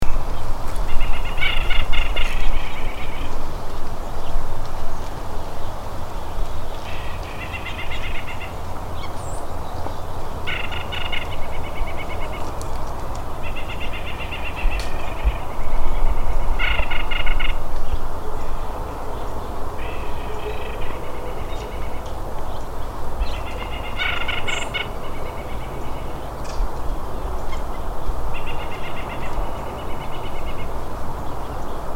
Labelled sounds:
White-breasted Nuthatch (Sitta carolinensis)
- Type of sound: call
- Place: De Anza Trail, Tubac, Santa Cruz County, Arizona, United States
- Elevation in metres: 950
- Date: 2014-01-04 09:56
- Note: Typical rapid quank calls. Signal amplified several dB